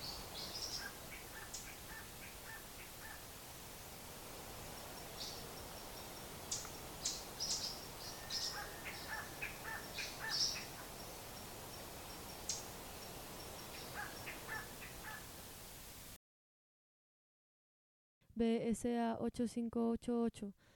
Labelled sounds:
Spectacled Parrotlet (Forpus conspicillatus)